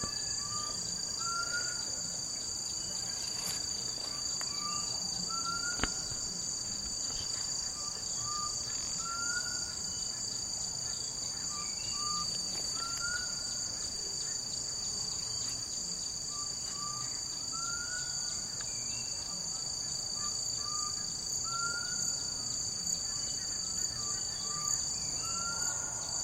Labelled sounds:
Black Cuckoo (Cuculus clamosus)
- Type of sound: song
- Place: Xanadu Farm, Lusaka, Zambia
- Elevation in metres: 1300
- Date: 2014-12-25 18:30